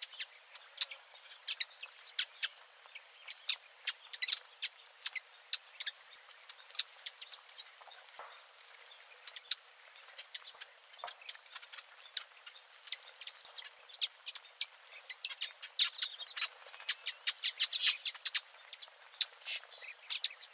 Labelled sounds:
Black-headed Weaver (Ploceus melanocephalus)